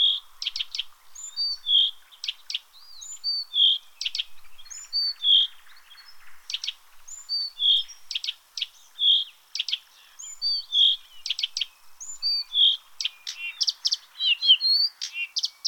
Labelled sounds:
Blyth's Reed Warbler (Acrocephalus dumetorum)